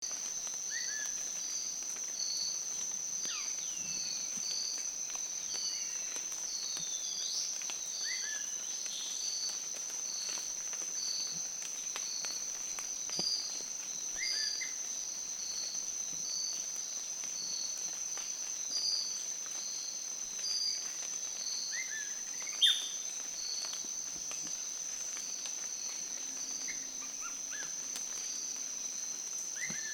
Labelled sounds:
Bright-rumped Attila (Attila spadiceus)
- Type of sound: call
- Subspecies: uropygiatus
- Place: Porto Seguro, Bahia, Brazil
- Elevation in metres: 80
- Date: 2013-10-21 07:00